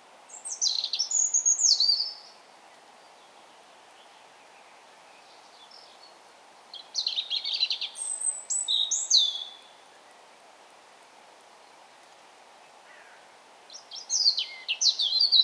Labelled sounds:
European Robin (Erithacus rubecula)
- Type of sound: song